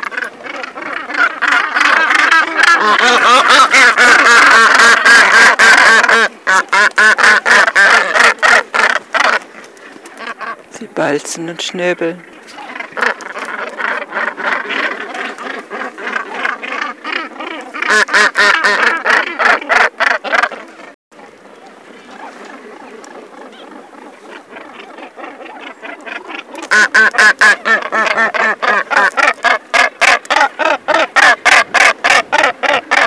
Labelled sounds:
Northern Gannet (Morus bassanus)
- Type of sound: call